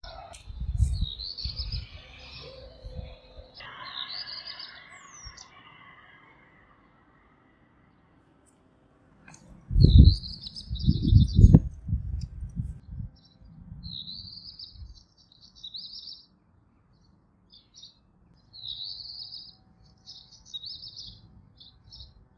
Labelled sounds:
Common Redstart (Phoenicurus phoenicurus)
- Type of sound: imitation, song
- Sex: male
- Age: adult
- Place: Arrondissement de Lyon (near Craponne), Rhône, Auvergne-Rhône-Alpes, France
- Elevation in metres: 294
- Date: 2022-06-09 07:20
- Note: A Common Redstart imitating a Black Redstart song. All the time I've spent there it kept singing like a Black Redstart. No Common Redstart song or call at all. The bird was singing perched on a cedar tree and was perfectly visible so no doubt about the species ! Some noise has been removed with Audacity